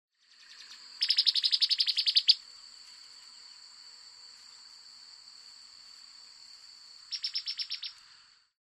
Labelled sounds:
Carruthers's Cisticola (Cisticola carruthersi)
- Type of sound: song
- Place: Queen Elizabeth National Park, Uganda
- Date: 2022-06-23 06:00